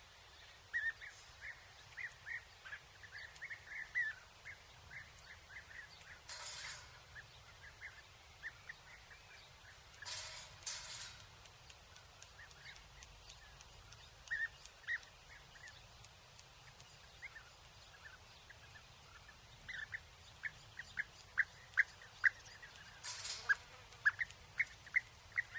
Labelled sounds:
European Bee-eater (Merops apiaster)